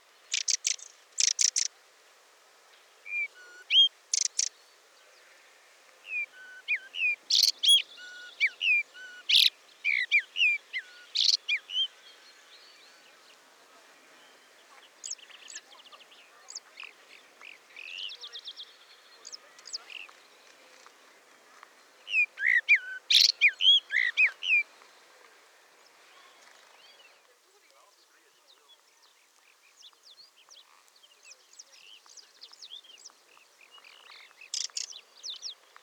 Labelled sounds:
Whinchat (Saxicola rubetra)
- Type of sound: imitation, song
- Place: La Salette-Fallavaux, Isère, Auvergne-Rhône-Alpes, France
- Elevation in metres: 1900
- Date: 2021-05-29 17:00